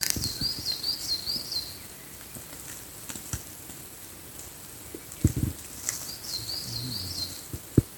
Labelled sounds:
Coal Tit (Periparus ater)
- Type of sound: song
- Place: Plitvički Ljeskovac, Općina Plitvička Jezera, Ličko-senjska županija, Croatia
- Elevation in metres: 100
- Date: 2021-04-14 17:00